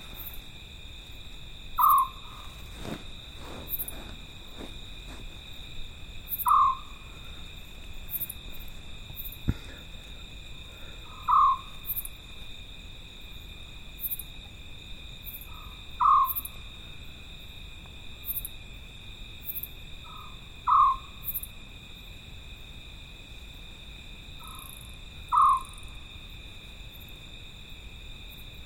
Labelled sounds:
African Scops Owl (Otus senegalensis)
- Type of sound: call